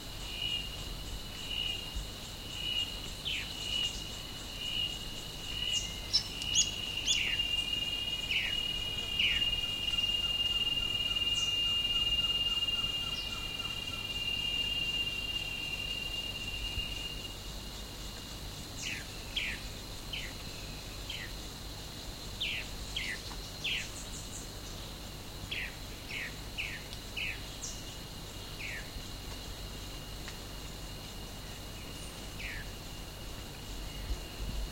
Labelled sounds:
Three-striped Flycatcher (Conopias trivirgatus)
- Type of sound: call